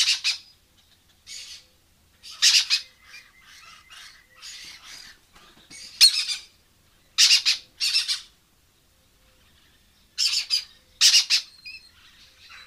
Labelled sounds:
Lesser Kestrel (Falco naumanni)